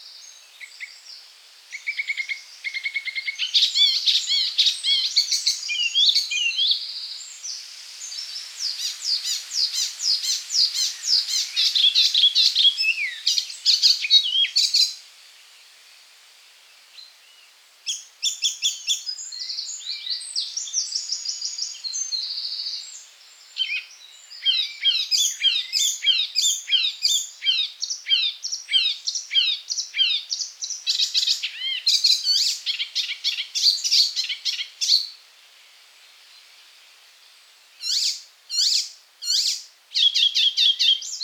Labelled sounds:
Icterine Warbler (Hippolais icterina)